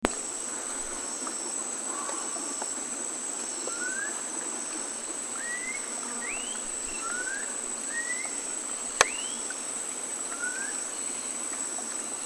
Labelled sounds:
Orange-backed Troupial (Icterus croconotus)
- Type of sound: song
- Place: Purus River, Boca do Acre, State of Amazonas, Brazil
- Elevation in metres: 150
- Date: 2016-05-21 06:00
- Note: FCF01705 - Fonoteca Casa da Floresta